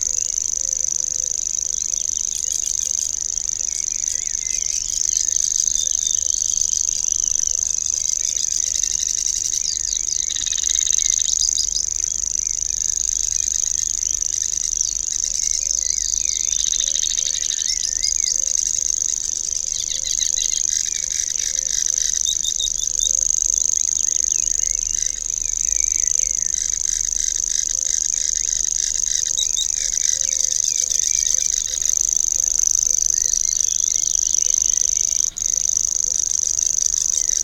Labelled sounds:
Common Grasshopper Warbler (Locustella naevia)
- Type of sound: song